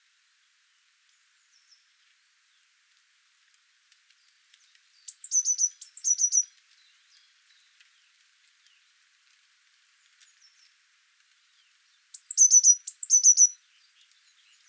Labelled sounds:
Eurasian Blue Tit (Cyanistes caeruleus)